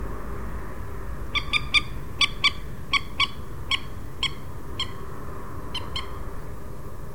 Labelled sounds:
Common Moorhen (Gallinula chloropus)
- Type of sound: flight call, nocturnal flight call
- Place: Great Britain (near Hunmanby), North Yorkshire, England, United Kingdom
- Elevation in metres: 60
- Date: 2021-03-05 04:23